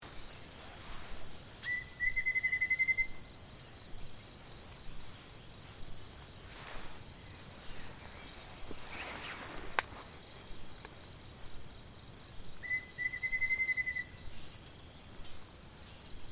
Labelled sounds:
Buff-chested Babbler (Cyanoderma ambiguum)
- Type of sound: song
- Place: Protection forest, first point count on forest edge, Laos university demostration forest, Vientiane Prefecture, Laos
- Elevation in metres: 240
- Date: 2018-11-18 06:30